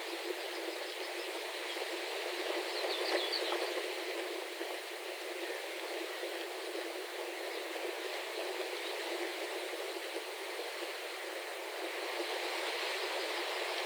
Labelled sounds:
Common Whitethroat (Curruca communis)